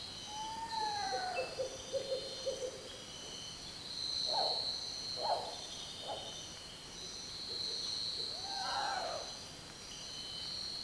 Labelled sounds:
Mottled Owl (Strix virgata)